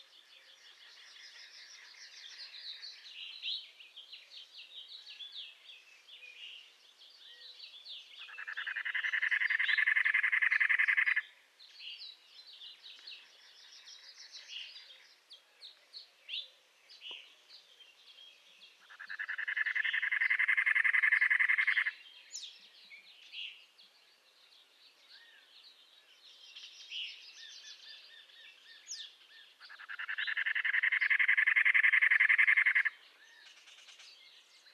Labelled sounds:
Cactus Wren (Campylorhynchus brunneicapillus)
- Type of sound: song